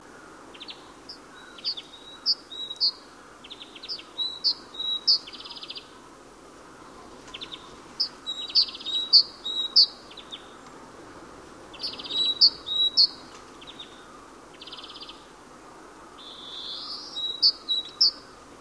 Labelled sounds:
Great Tit (Parus major)
- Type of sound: song
- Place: Straumsbukta SNI, Norway
- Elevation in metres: 25
- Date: 2012-03-11 06:15